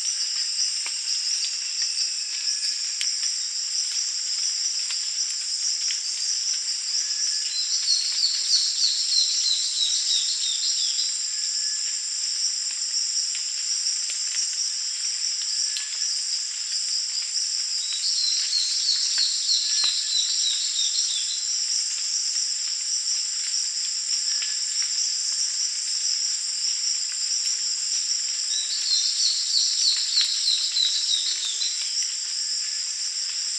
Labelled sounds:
Spot-backed Antbird (Hylophylax naevius)
- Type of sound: song